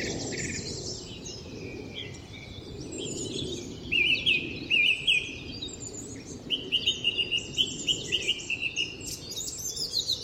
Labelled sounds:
Song Thrush (Turdus philomelos)
- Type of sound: song